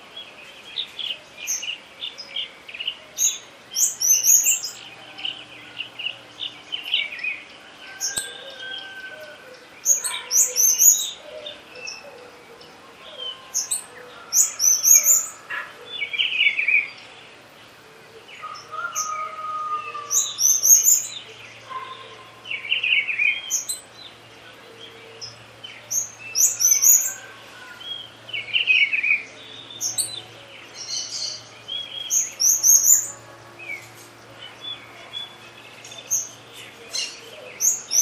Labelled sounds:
Crowned Slaty Flycatcher (Griseotyrannus aurantioatrocristatus)
- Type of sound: song